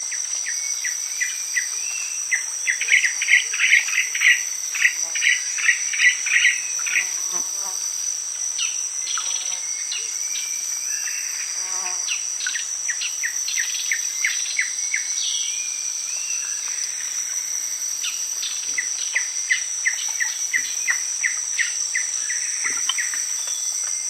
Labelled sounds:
Southern White-fringed Antwren (Formicivora grisea)
- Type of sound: song
- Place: Montsinéry-Tonnegrande, Rivière des Cascades, French Guiana
- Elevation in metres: 10
- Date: 2018-12-16 08:30